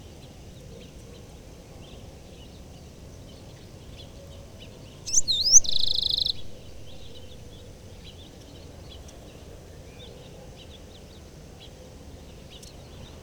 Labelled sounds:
Bewick's Wren (Thryomanes bewickii)
- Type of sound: song
- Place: Xochimilco (near Ciudad de México), Ciudad de México, Mexico
- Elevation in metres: 2300
- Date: 2020-12-14 07:00